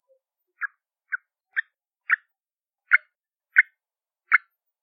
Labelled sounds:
Junin Grebe (Podiceps taczanowskii)
- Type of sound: call
- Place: Lake Junin (Junin), Peru
- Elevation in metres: 4100
- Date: 2015-06-03 08:30